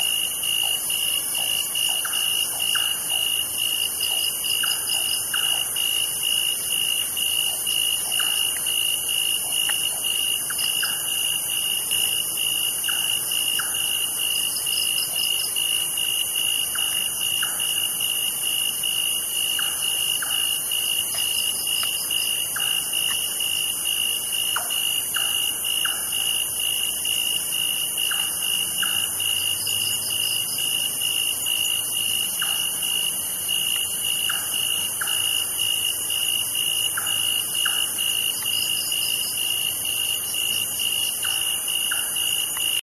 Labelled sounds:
Large-tailed Nightjar (Caprimulgus macrurus)
- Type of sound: call